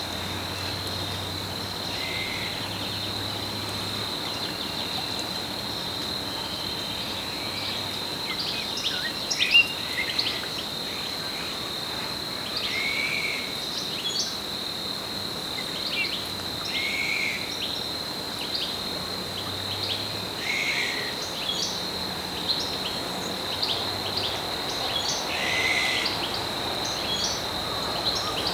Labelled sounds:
Iberian Magpie (Cyanopica cooki)
- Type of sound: call, flight call
- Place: Santiago (near Tavira), Tavira, Faro, Portugal
- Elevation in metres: 10
- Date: 2019-03-18 18:22